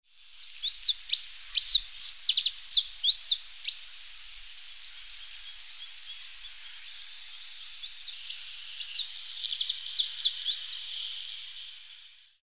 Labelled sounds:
Ringed Warbling Finch (Microspingus torquatus)
- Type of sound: song
- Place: Quilino, Cordoba, Argentina
- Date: 2005-10-11